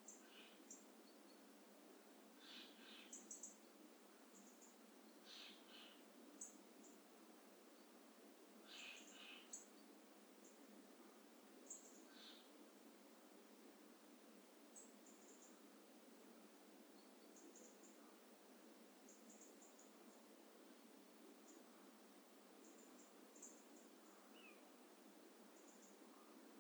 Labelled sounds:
Eurasian Jay (Garrulus glandarius)
- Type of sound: call